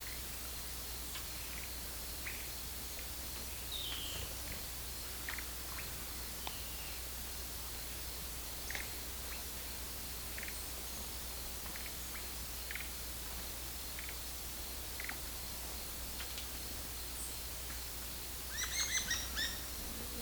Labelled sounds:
Swainson's Thrush (Catharus ustulatus)
- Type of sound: call, dawn song
- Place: Parque Regional Barbas-Bremen, Filandia, Quindio. Sector Bremen-La Popa, Colombia
- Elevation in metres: 1800
- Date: 2007-11-12 07:30
- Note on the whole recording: Ref: OHM005B 2920. Low Montane Forest. 40m distace to Mic. Natural Vocalization